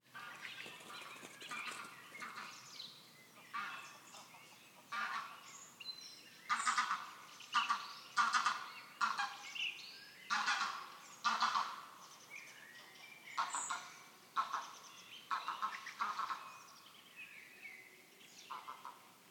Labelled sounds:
Greylag Goose (Anser anser)
- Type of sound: flight call
- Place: Gmina Urszulin (near Wólka Wytycka), Włodawa County, Lublin Voivodeship, Poland
- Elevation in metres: 170
- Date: 2024-03-20 18:00